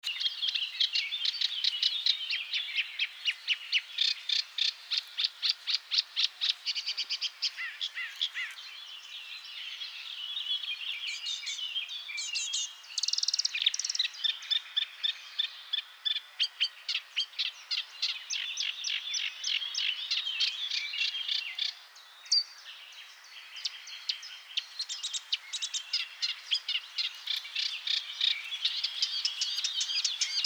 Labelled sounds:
Eurasian Reed Warbler (Acrocephalus scirpaceus)
- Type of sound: song
- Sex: male
- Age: adult
- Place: Feuchtgebiet, Wasenweiler (near Ihringen), Freiburg, Baden-Württemberg, Germany
- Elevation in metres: 190
- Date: 2020-05-21 11:50
- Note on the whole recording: sings passages with the characteristic beat rhythm of this species, but with a lot of imitations and three times leaves the beat and sings characteristic passages of Acrocephalus palustris (from 00:29-01:47/59, 01:20-01:49 and 01:50- 02:20). So I think this bird probably is a mixed singer